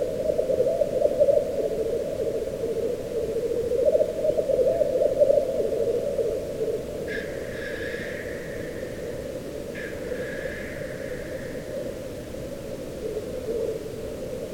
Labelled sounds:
Black Grouse (Lyrurus tetrix)
- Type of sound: song